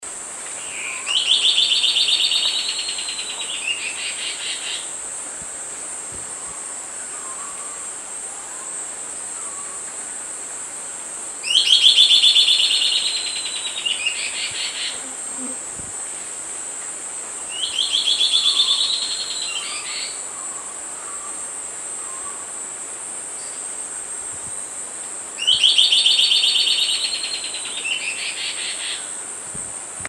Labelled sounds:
Bicolored Antbird (Gymnopithys bicolor)
- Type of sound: song
- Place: Rio Silanche, Pedro Vicente Maldonado, Pichincha, Ecuador
- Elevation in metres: 450
- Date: 2009-06-01 13:30